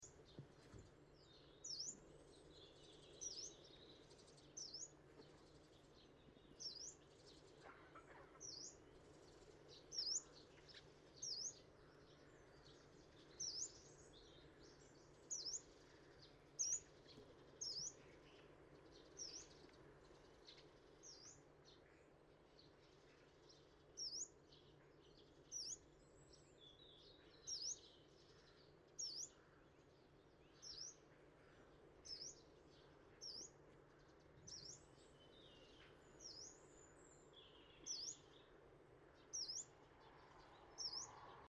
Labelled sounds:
Yellow-browed Warbler (Phylloscopus inornatus)
- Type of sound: call
- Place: Kilnsea, East Riding of Yorkshire, England, United Kingdom
- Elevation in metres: 10
- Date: 2017-09-26 07:30